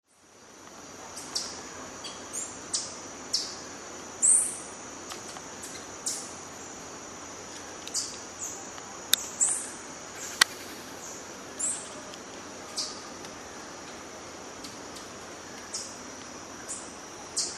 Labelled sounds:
Paradise Tanager (Tangara chilensis)
- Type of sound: call, song
- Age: adult
- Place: Tundayme (Valle del Quimi), El Pangui, Zamora Chinchipe, Ecuador
- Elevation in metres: 1000
- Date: 2021-06-14 08:00